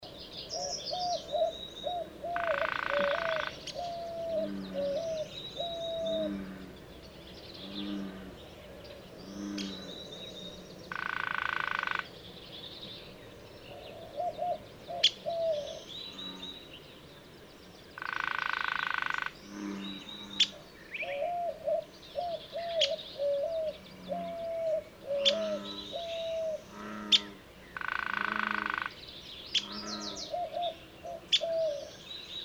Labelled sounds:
White-winged Dove (Zenaida asiatica)
- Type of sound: song
- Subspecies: mearnsi
- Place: San Bernardino National Wildlife Refuge, Cochise County, Arizona, United States
- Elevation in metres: 1100
- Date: 2015-05-10 06:48